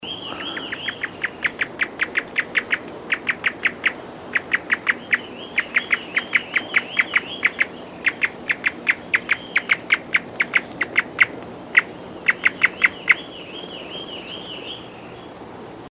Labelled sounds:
Serra Antwren (Formicivora serrana)
- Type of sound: song
- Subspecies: littoralis
- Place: Massambaba Ecological Reserve, Brazil
- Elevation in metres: 0
- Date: 1998-10-31 06:54
- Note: scattered bushes on sand, beside sea